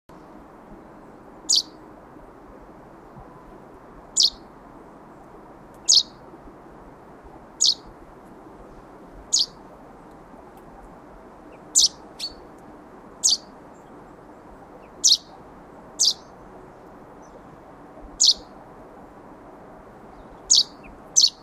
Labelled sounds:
Common Chaffinch (Fringilla coelebs)
- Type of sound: call
- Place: Oder-Spree (near Heidesee), Brandenburg, Germany
- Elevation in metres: 50
- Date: 2015-07-31 14:00